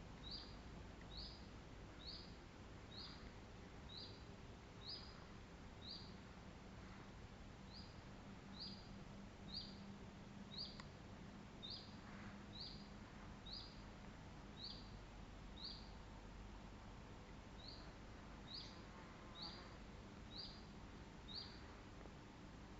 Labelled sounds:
Common Chiffchaff (Phylloscopus collybita)
- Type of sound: call